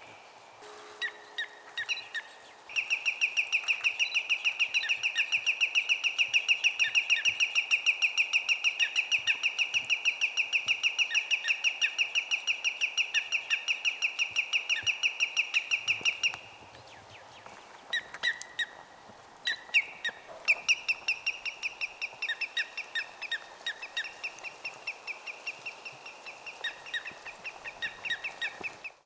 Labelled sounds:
Common Greenshank (Tringa nebularia)
- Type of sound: alarm call